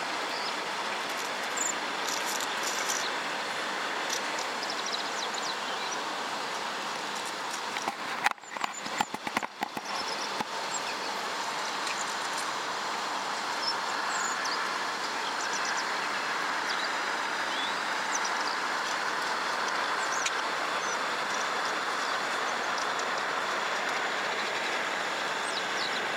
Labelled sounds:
Black Redstart (Phoenicurus ochruros)
- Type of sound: subsong